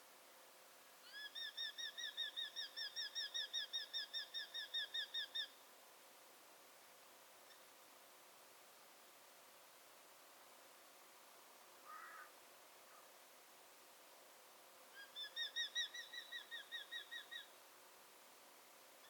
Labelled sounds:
Eurasian Hobby (Falco subbuteo)
- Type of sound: call
- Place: De Zoom - Kalmthoutse Heide (near Kalmthout), Antwerpen, Vlaanderen, Belgium
- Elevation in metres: 20
- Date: 2019-08-21 00:00